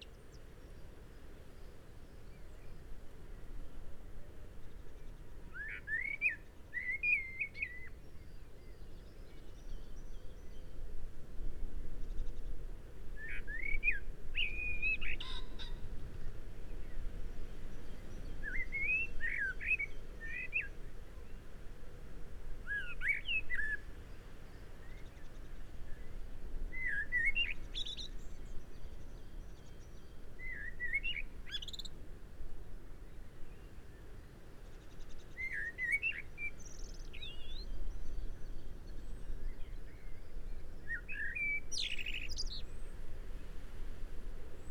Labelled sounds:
Common Blackbird (Turdus merula)
- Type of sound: song